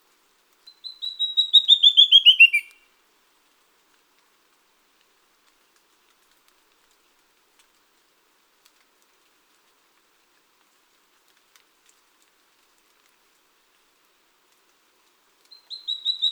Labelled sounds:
Rufous Scrubbird (Atrichornis rufescens)
- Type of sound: song